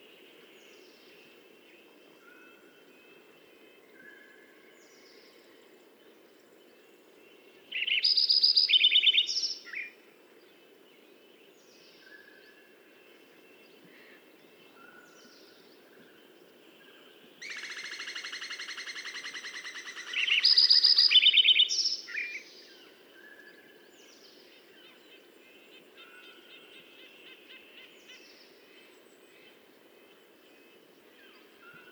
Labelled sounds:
Lincoln's Sparrow (Melospiza lincolnii)
- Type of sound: song